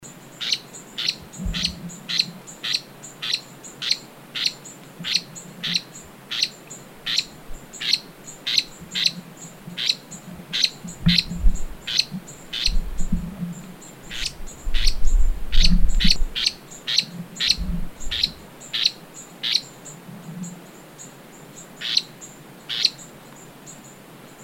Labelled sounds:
Dusky-tailed Antbird (Drymophila malura)
- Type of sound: call
- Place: Serra do Mar State Park. Curucutú, Brazil
- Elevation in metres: 800
- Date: 2010-10-10 06:30
- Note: FNJV 30265